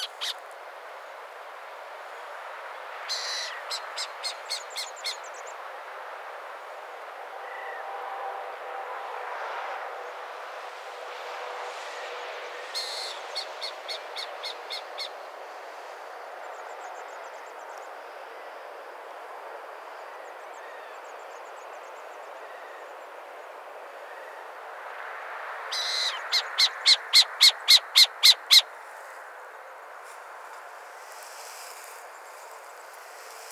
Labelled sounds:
Burrowing Owl (Athene cunicularia)
- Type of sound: alarm call